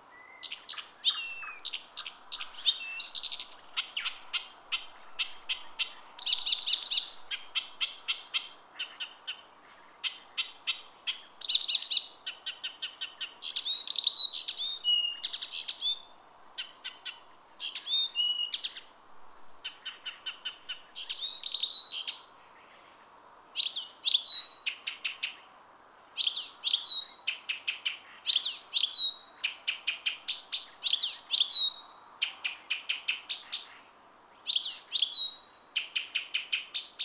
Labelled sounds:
Blyth's Reed Warbler (Acrocephalus dumetorum)